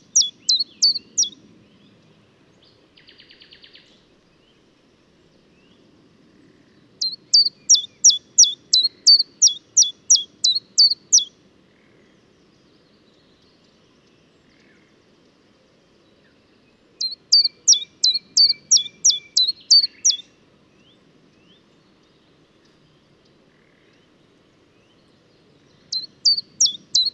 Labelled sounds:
Common Chiffchaff (Phylloscopus collybita)
- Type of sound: song